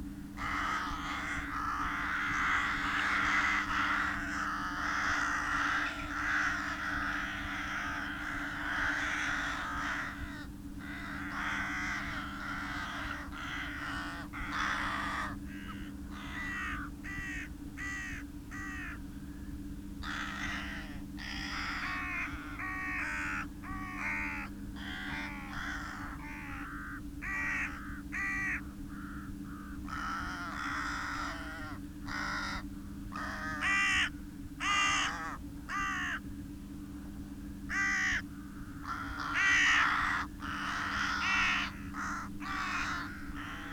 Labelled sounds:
Rook (Corvus frugilegus)